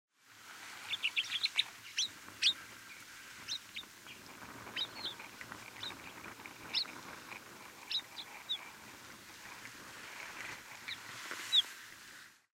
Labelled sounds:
White-rumped Snowfinch (Onychostruthus taczanowskii)
- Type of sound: call
- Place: Er La pass, Qinghai, China
- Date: 2019-07-11 10:00